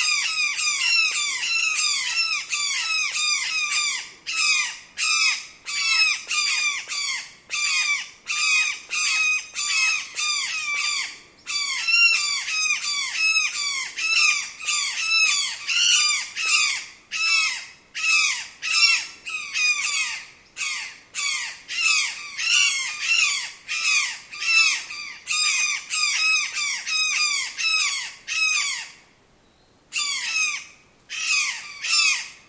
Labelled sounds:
Brown Jay (Psilorhinus morio)
- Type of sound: call